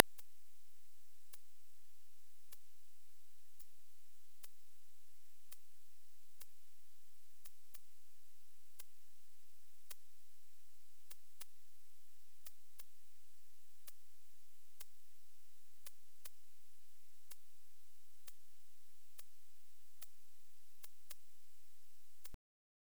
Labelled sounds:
Raymond's Bush-cricket (Yersinella raymondii)
- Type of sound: ? calling song
- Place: Baden-Württemberg, Walldorf bei Mannheim, 4 ix 2018, coll. Karsten Mosny, location:, Germany
- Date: 2018-09-11 20:42